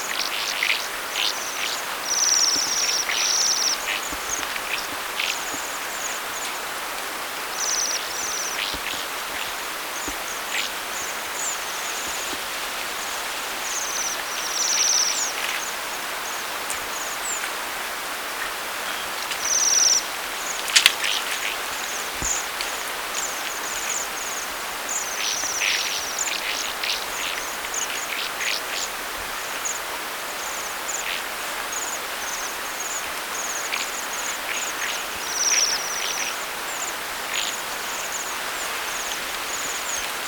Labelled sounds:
Bohemian Waxwing (Bombycilla garrulus)
- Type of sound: call